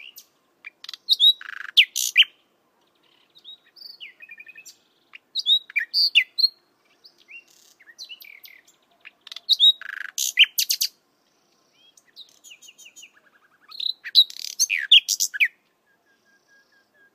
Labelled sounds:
Common Nightingale (Luscinia megarhynchos)
- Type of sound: aberrant